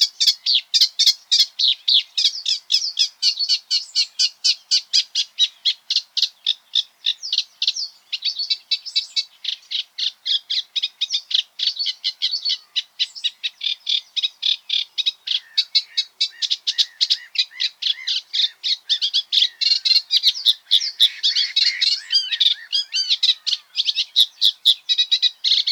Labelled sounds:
Eurasian Reed Warbler (Acrocephalus scirpaceus)
- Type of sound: song